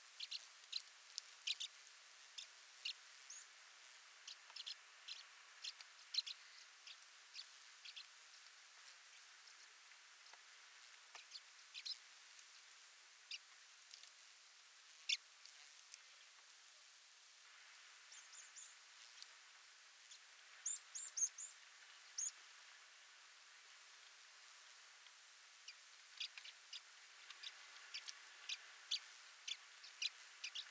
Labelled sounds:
European Rock Pipit (Anthus petrosus)